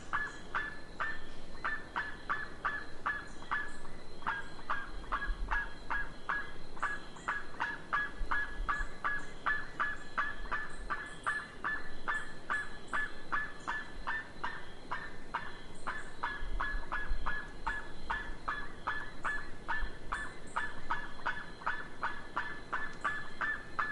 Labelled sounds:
Cauca Guan (Penelope perspicax)
- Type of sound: call